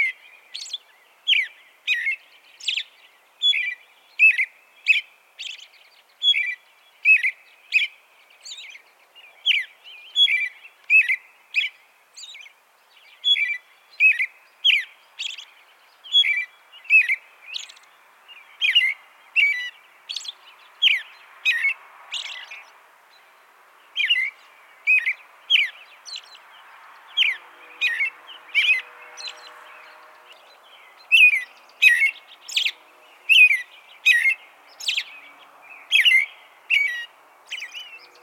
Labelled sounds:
American Robin (Turdus migratorius)
- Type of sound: song